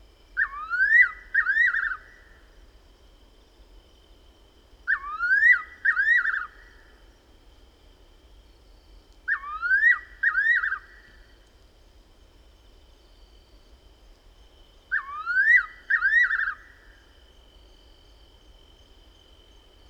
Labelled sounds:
Fiery-necked Nightjar (Caprimulgus pectoralis)
- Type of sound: song